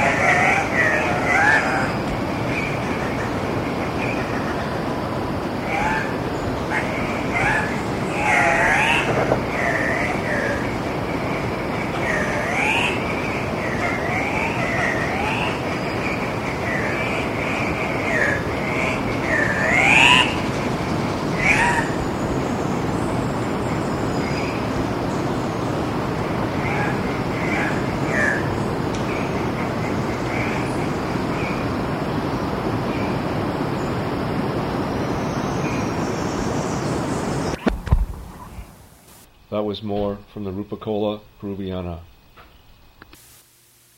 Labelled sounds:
Andean Cock-of-the-rock (Rupicola peruvianus)
- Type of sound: calling at lek